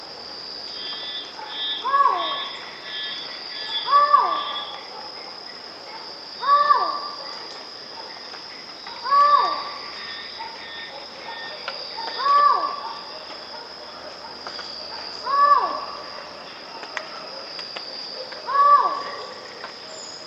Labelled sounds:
Collared Forest Falcon (Micrastur semitorquatus)
- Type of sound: song
- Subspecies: naso
- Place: Milpe, Pichincha, Ecuador
- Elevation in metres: 1100
- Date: 2012-01-30 18:20
- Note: 10 m up in a tree in secondary forest, seen well